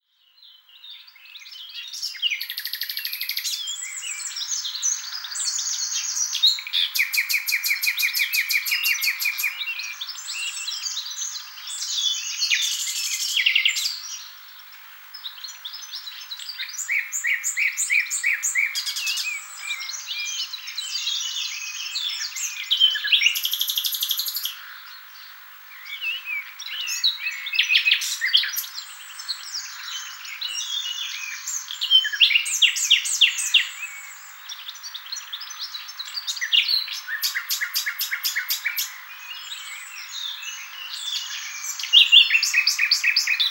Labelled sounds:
Common Nightingale (Luscinia megarhynchos)
- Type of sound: song
- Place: Tarifa, Spain
- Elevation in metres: 30
- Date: 2015-03-31 08:30